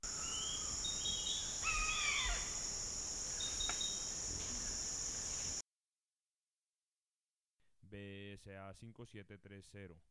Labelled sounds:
Black Caracara (Daptrius ater)
- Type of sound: call
- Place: PNN Chiribiquete, Solano, Caquetá, Colombia
- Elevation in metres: 350
- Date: 2001-02-01